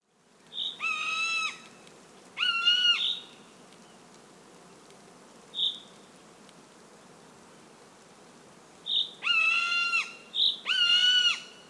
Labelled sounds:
Common Buzzard (Buteo buteo)
- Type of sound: begging call
- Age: juvenile
- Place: Mélagues, Aveyron, Occitanie, France
- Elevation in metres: 900
- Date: 2020-07-19 06:50
- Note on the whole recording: Same bird as XC579720